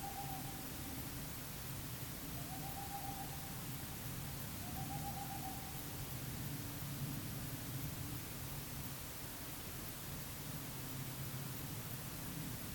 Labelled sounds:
Boreal Owl (Aegolius funereus)